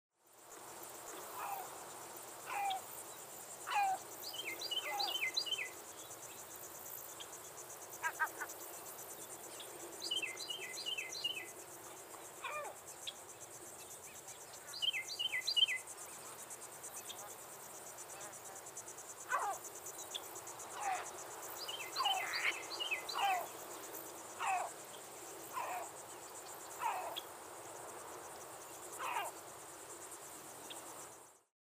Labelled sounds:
Great Black-backed Gull (Larus marinus)
- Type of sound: flight call
- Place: Pea Island National Wildlife Refuge, Dare County, North Carolina, United States
- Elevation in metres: 0
- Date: 2015-07-09 15:08